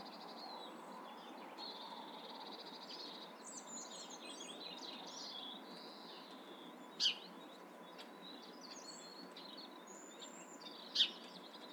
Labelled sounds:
House Sparrow (Passer domesticus)
- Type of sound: call